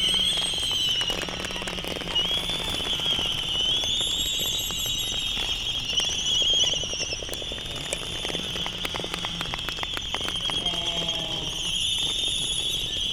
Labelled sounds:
Laysan Albatross (Phoebastria immutabilis)